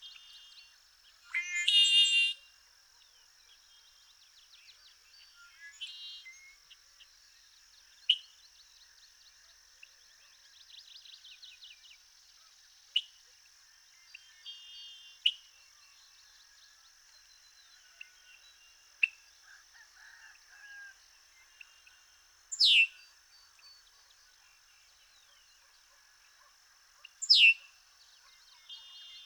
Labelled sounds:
Red-winged Blackbird (Agelaius phoeniceus)
- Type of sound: call, song
- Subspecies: gubernator
- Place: Erongarícuaro, Michoacán, Mexico
- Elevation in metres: 2000
- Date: 2020-07-11 09:00